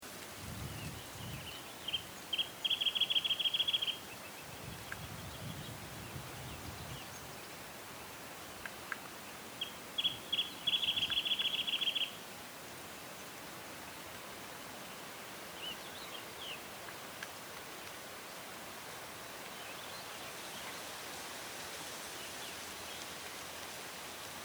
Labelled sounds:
Wrentit (Chamaea fasciata)
- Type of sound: song
- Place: Moraga, Contra Costa County, California, United States
- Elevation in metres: 180
- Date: 2019-04-20 07:00